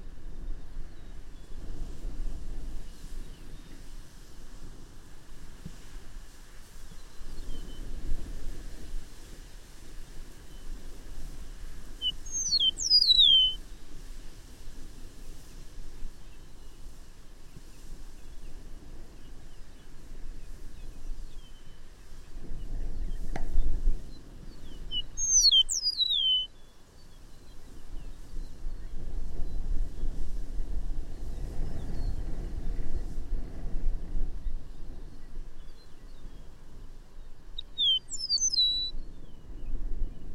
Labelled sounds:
Eastern Meadowlark (Sturnella magna)